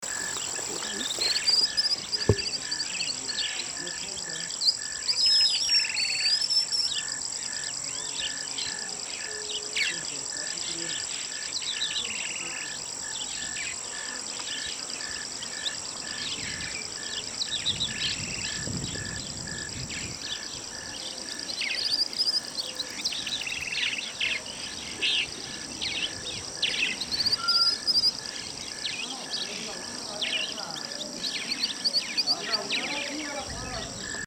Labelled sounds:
White-naped Xenopsaris (Xenopsaris albinucha)
- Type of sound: call
- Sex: male
- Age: adult
- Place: Barra do Quaraí, Rio Grande do Sul, Brazil
- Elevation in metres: 50
- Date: 2019-11-26 07:00